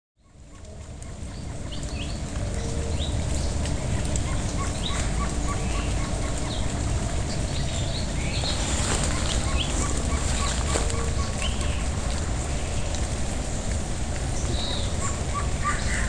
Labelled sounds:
Great Antshrike (Taraba major)
- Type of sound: call, song
- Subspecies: obscurus
- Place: Paso La Torre, Yumbo, Valle del Cauca, Colombia
- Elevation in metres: 950
- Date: 2020-11-27 06:30